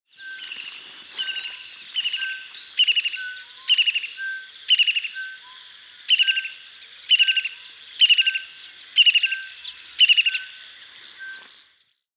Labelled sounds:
Brown-hooded Kingfisher (Halcyon albiventris)